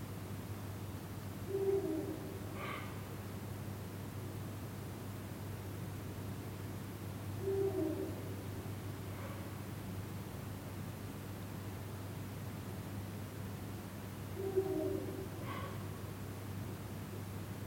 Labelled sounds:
Eurasian Eagle-Owl (Bubo bubo)